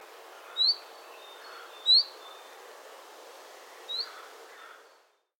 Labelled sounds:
Common Chiffchaff (Phylloscopus collybita)
- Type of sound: call
- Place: Chablais de Cudrefin, VD, Switzerland
- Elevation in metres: 420
- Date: 2018-04-26 11:00